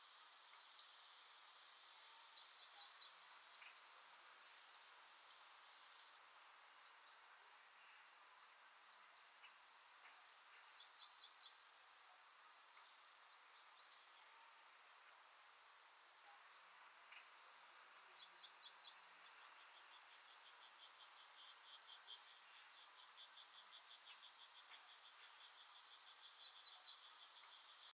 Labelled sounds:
Pallas's Grasshopper Warbler (Helopsaltes certhiola)
- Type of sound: song